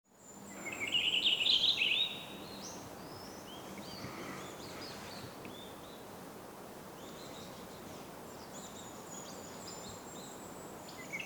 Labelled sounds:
Purple Finch (Haemorhous purpureus)
- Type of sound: song
- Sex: male
- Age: adult
- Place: Greater Vancouver A (near Vancouver), Metro Vancouver, British Columbia, Canada
- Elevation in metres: 90
- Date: 2000-06-10 08:00
- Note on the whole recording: Two Sennheiser mics. with Marantz cassette recorder